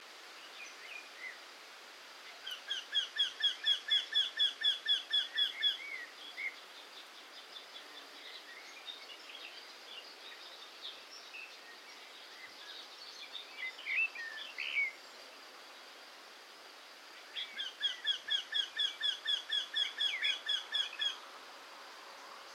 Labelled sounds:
Eurasian Wryneck (Jynx torquilla)
- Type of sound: song
- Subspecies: torquilla
- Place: Vendeuvre-du-Poitou, Vienne, Nouvelle-Aquitaine, France
- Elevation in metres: 70
- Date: 2020-05-27 11:30
- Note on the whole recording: Same place and same bird as XC607453